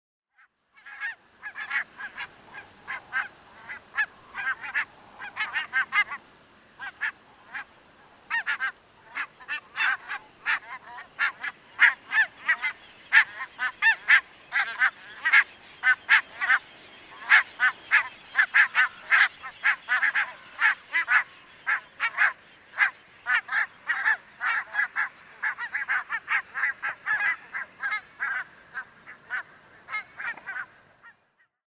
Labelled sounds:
Barnacle Goose (Branta leucopsis)
- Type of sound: flight call
- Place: Ossenisse, Hulst, Zeeland, Netherlands
- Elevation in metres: 0
- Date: 2020-09-20 07:30
- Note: Groups flying from their roost to feeding grounds at dawn